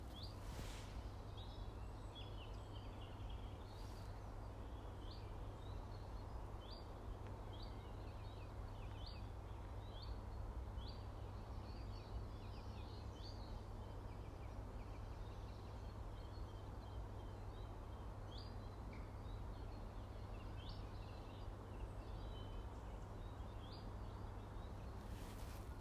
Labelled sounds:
Common Chiffchaff (Phylloscopus collybita)
- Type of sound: call
- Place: Great Britain, Windsor and Maidenhead, England, United Kingdom
- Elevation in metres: 70
- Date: 2019-04-26 07:00
- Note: Single note call. Would this be chiffchaff, chaffinch, or something else?